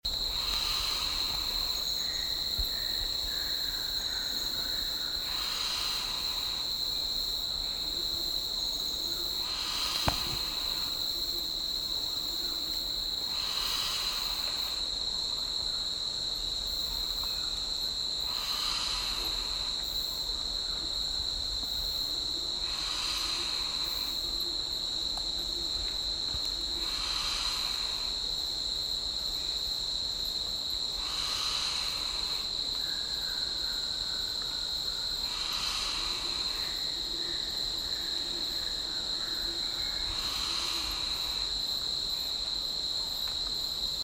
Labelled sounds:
Tan-capped Catbird (Ailuroedus geislerorum)
- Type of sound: song
- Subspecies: geislerorum
- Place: Lae, Morobe Province, Papua New Guinea
- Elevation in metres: 20
- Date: 1996-08-16 14:30
- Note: Reference: NG5: 1:26:50-1:27:40